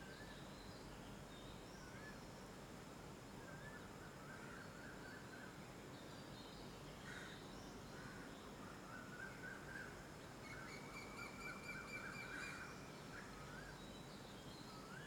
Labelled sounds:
Asian Koel (Eudynamys scolopaceus)
- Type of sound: call